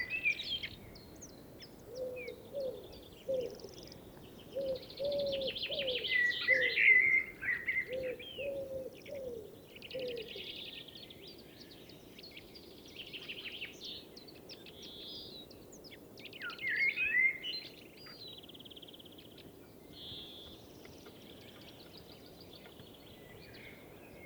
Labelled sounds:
Common Blackbird (Turdus merula)
- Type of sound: song